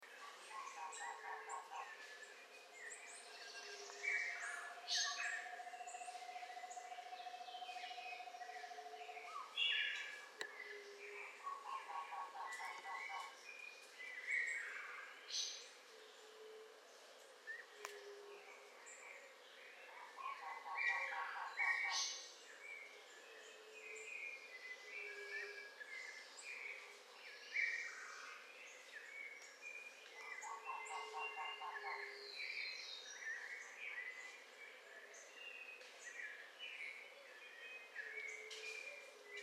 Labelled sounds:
Middle American Screech Owl (Megascops guatemalae)
- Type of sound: song
- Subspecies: hastatus
- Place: Reserva Ecológica Sierra de San Juan--La Noria, Nayarit, Mexico
- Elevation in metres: 1200
- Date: 2019-04-24 11:12